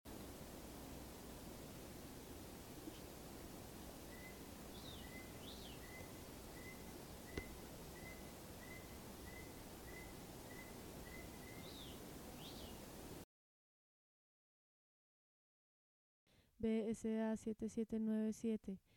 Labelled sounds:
Chestnut-naped Antpitta (Grallaria nuchalis)